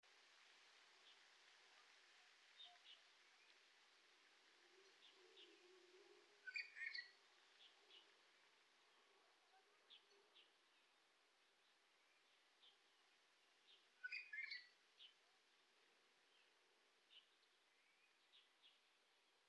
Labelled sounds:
Grey Treepie (Dendrocitta formosae)
- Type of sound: song
- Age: adult
- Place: 南汇, Shanghai, Shanghai, China
- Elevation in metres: 0
- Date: 2023-05-07 09:39